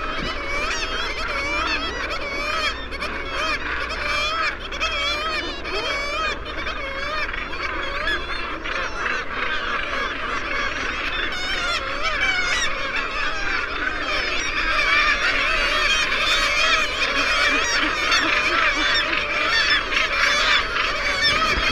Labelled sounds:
Black-legged Kittiwake (Rissa tridactyla)